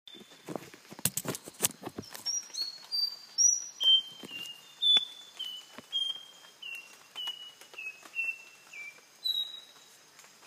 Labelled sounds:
Northern Nightingale-Wren (Microcerculus philomela)
- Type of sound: song
- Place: La Tirimbina Biological Station, La Virgen de Sarapiqui, Heredia, Costa Rica
- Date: 2013-01-17 5:28